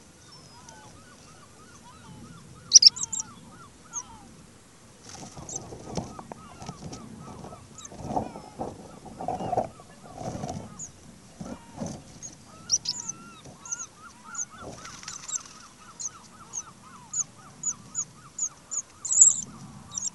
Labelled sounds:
Meadow Pipit (Anthus pratensis)
- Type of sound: begging call
- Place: Ballycotton, County Cork, Ireland
- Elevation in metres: 0
- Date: 2022-08-05 07:00